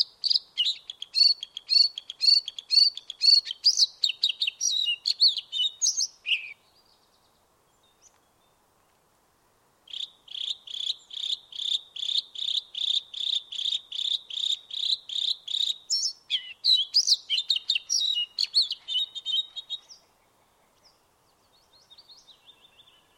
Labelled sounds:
Bluethroat (Luscinia svecica)